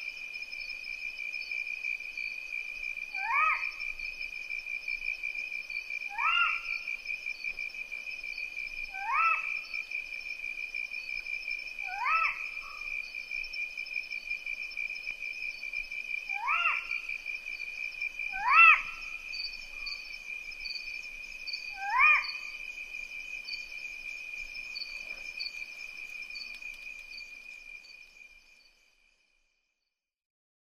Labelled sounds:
Little Owl (Athene noctua)